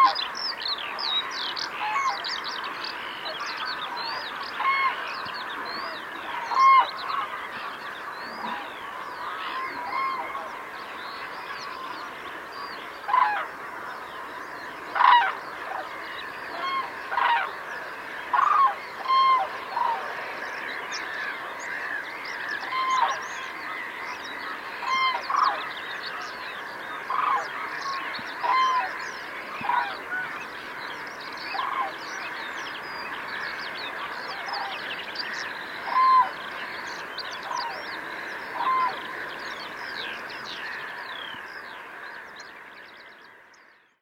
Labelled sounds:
Common Crane (Grus grus)